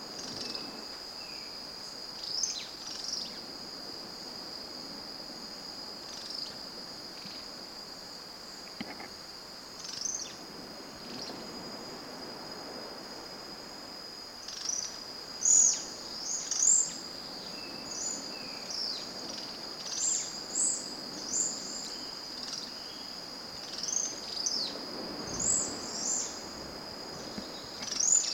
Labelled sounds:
White-ruffed Manakin (Corapipo altera)